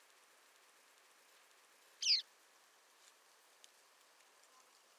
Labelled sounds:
Blyth's Pipit (Anthus godlewskii)
- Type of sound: call, flight call
- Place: Goedereede, Goeree-Overflakkee, South Holland, Netherlands
- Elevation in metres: 0
- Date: 2020-12-08 10:13